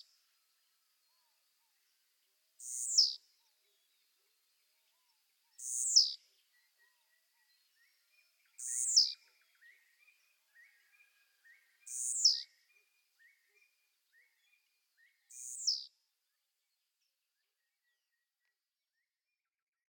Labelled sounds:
Blue-black Grassquit (Volatinia jacarina)
- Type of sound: song